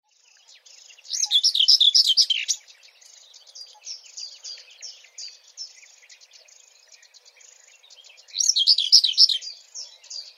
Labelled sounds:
Common Whitethroat (Curruca communis)
- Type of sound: song
- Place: p12, Meijendel, Wassenaar, ZH, Netherlands
- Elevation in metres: 6
- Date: 2011-05-11 06:20
- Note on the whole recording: [52.127, 4.317]